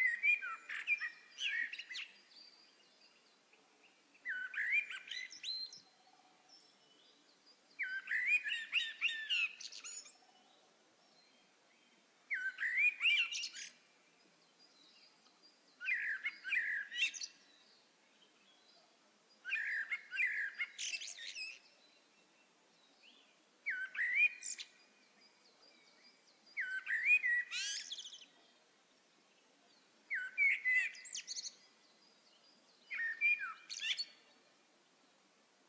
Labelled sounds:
Common Blackbird (Turdus merula)
- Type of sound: song